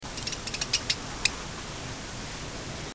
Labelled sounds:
Sooty Swift (Cypseloides fumigatus)
- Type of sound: call
- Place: Santa Catarina; Serra do Javi, Brazil
- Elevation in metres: 950
- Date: 2004-02-27
- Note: Previously published on AVoCet as AV10286. Certainty: 100%. ID determined by: not specifically indicated; recordist normally sees birds recorded and indicates if any question; matches knowns. GPS: Cotinga 24 (2005): 45_54. Habitat: around top of hill. flight